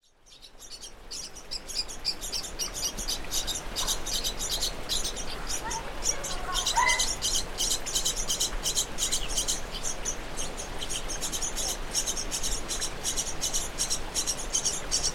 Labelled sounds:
Rosy Starling (Pastor roseus)
- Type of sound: begging call
- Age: nestling
- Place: Ala Archa NP, Chuy Province, Kyrgyzstan
- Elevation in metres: 2500
- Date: 2022-07-11 13:00
- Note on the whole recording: Begging calls from chicks in nest in crevice in old building